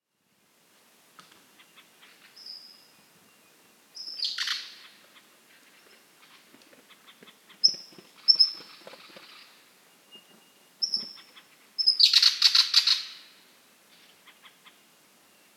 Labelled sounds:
Willie Wagtail (Rhipidura leucophrys)
- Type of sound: call
- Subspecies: leucophrys
- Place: The Pilliga, New South Wales, Australia
- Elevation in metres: 320
- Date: 2020-06-27 17:00